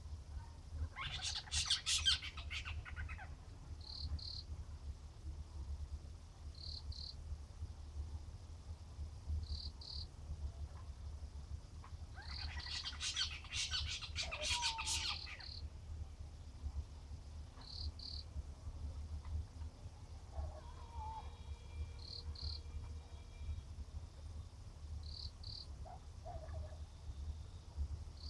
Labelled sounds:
Spotted Owlet (Athene brama)
- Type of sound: call